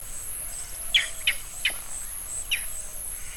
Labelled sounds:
Striated Heron (Butorides striata)
- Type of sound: call
- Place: Rio Sarare/Rio Burguita, Apure 0 -, Venezuela
- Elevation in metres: 100
- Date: 1996-12-30 16:00